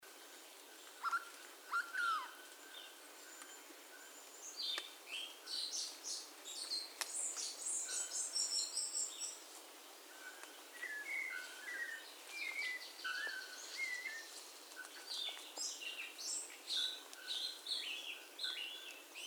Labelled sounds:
Hooded Berryeater (Carpornis cucullata)
- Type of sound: song
- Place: Estrada da Graciosa, Paraná state, Brazil
- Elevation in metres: 900
- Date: 2006-11-05 08:15
- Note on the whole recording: Natural song from midstory of humid montane forest